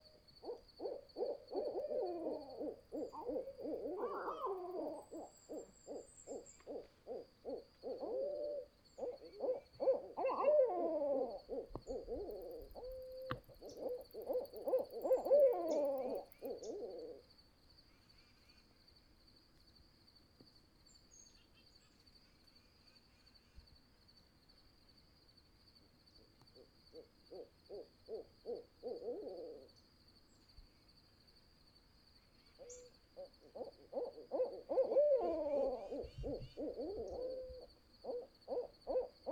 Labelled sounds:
Barred Owl (Strix varia)
- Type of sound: call
- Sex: female, male
- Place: Scotland, Archer County, Texas, United States
- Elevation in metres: 300
- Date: 2022-09-25 08:00